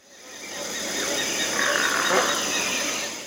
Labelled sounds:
Australian Pelican (Pelecanus conspicillatus)
- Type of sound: call
- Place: Kakadu National Park (near Kakadu), Northern Territory, Australia
- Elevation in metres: 10
- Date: 2013-11-06 07:30
- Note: Deep 'burp'